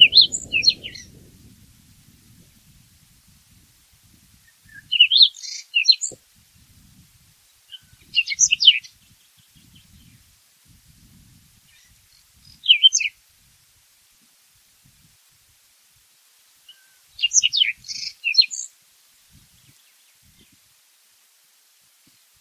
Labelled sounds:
Whinchat (Saxicola rubetra)
- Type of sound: song